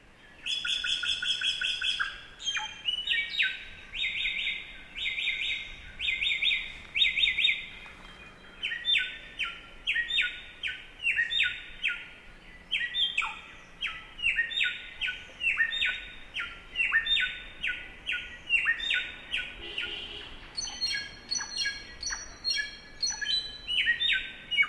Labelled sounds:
Bare-throated Whistler (Pachycephala nudigula)
- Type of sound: song